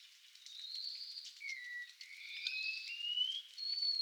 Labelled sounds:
Wallcreeper (Tichodroma muraria)
- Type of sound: song
- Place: Le Reposoir, Haute-Savoie, Auvergne-Rhône-Alpes, France
- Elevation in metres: 1900
- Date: 2020-06-11 07:00